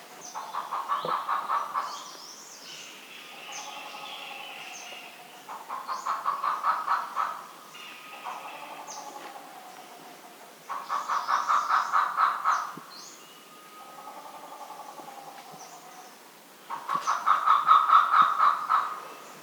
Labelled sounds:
Grey Peacock-Pheasant (Polyplectron bicalcaratum)
- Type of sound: call, song
- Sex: female, male
- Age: adult
- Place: Above Khellong, India
- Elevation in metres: 900
- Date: 2024-02-21 07:30
- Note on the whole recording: two different call/song types given by three birds